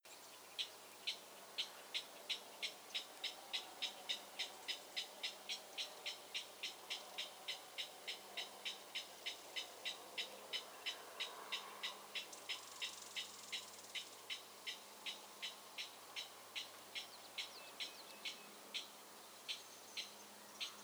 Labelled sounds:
Ridgway's Rail (Rallus obsoletus)
- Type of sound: Call
- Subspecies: yumanensis
- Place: Imperial Dam, Yuma County, Arizona, United States
- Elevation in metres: 50
- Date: 2012-04-18
- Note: Natural calls from an unseen bird, possibly the same individual in XC110658